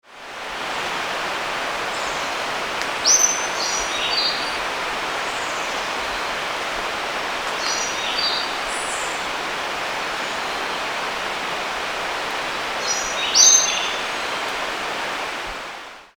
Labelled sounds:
Yellowish Flycatcher (Empidonax flavescens)
- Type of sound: call, song
- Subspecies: salvini